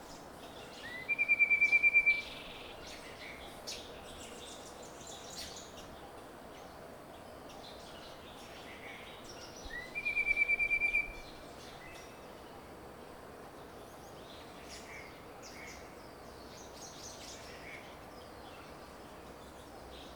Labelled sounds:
Rufous-capped Babbler (Cyanoderma ruficeps)